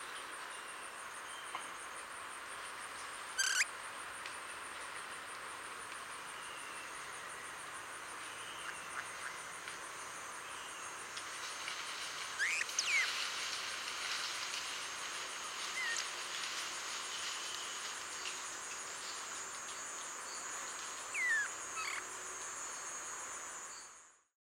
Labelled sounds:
Fanti Saw-wing (Psalidoprocne obscura)
- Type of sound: song